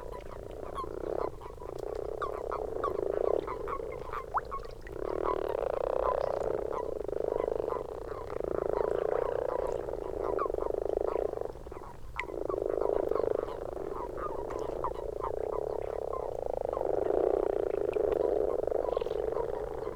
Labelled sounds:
Common Frog (Rana temporaria)
- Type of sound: advertisement call